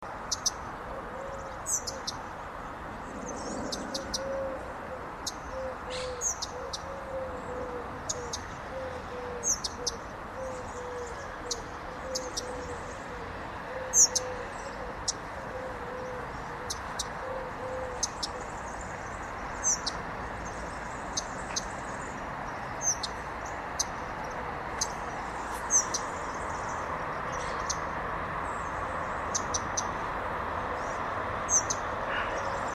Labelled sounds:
Spotted Flycatcher (Muscicapa striata)
- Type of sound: alarm call, call
- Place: Antiguo Cauce del Rio Túria de València, Valencia, Comunidad Valenciana, Spain
- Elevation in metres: 10
- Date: 2019-06-23 10:00